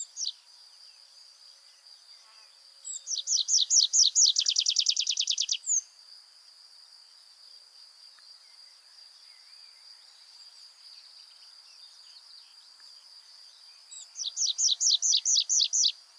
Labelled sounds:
Tree Pipit (Anthus trivialis)